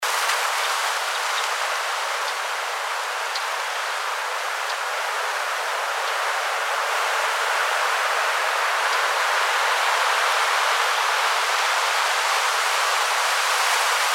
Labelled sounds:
Peruvian Seaside Cinclodes (Cinclodes taczanowskii)
- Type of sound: call
- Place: Playa San Antonio, Lima dept., Peru
- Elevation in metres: 0
- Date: 2009-08-16 09:30
- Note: Calls given as bird lands on rocks